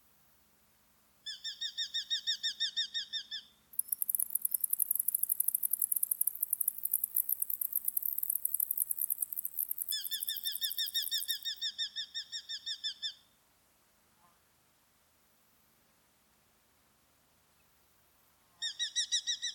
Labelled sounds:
Eurasian Hobby (Falco subbuteo)